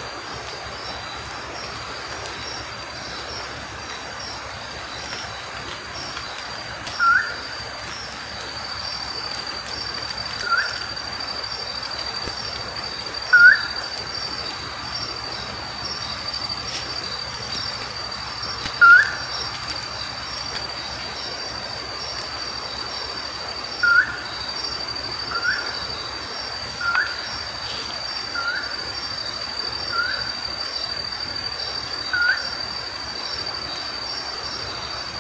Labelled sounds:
Short-tailed Nighthawk (Lurocalis semitorquatus)